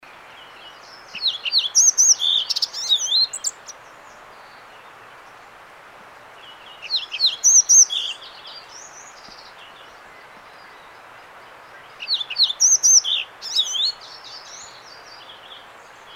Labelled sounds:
Streaky Seedeater (Crithagra striolata)
- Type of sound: song
- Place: Goba, Bale, Oromia, Ethiopia
- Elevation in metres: 2500
- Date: 2011-11-06 08:13